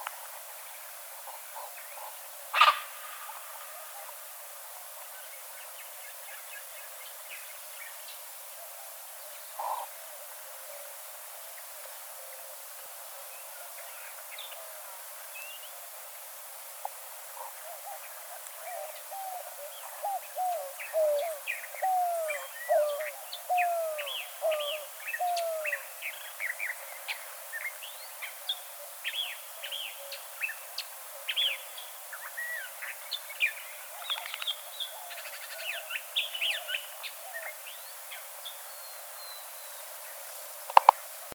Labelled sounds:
Ocellated Thrasher (Toxostoma ocellatum)
- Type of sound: song